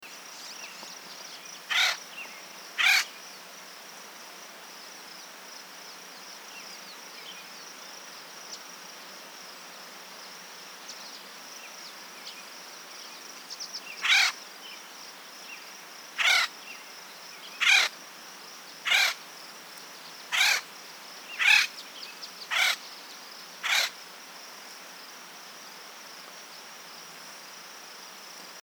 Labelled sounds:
Acorn Woodpecker (Melanerpes formicivorus)
- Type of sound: call
- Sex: male
- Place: Pueblo Mountain Park, United States
- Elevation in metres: 2000
- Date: 2017-06-03 09:01